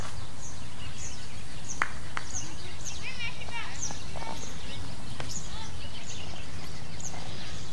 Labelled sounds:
Eastern Yellow Wagtail (Motacilla tschutschensis)
- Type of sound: call
- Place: Oman, Muscat, Al Qurm Park
- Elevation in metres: 0
- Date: 2022-11-18 13:30